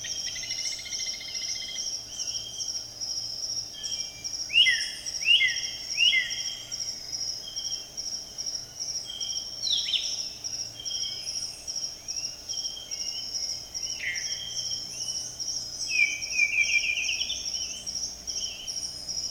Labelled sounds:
Lawrence's Thrush (Turdus lawrencii)